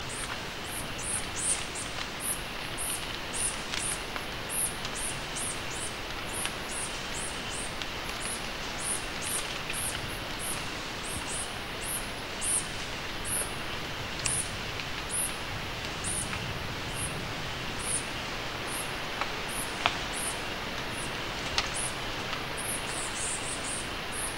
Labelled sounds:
Ochre-breasted Brushfinch (Atlapetes semirufus)
- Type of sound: call
- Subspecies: benedetii
- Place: Sierra de Aroa, Yaracuy, Venezuela
- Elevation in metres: 1400
- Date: 2003-07-24 10:45
- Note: ID certainty 95%. (Archiv. tape 172 side A track 39 seq. B)